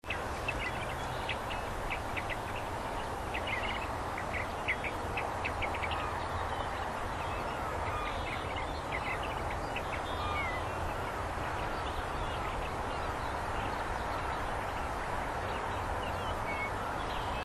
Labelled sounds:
Western Meadowlark (Sturnella neglecta)
- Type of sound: call, subsong
- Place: Panama Flats, Victoria, Vancouver Island, BC, Canada
- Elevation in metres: 60
- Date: 2014-02-01 08:40
- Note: Group of 5 birds perched together